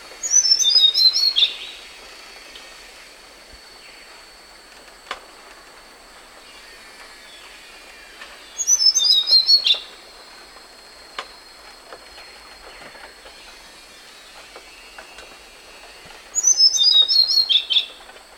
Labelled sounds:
Blue-throated Blue Flycatcher (Cyornis rubeculoides)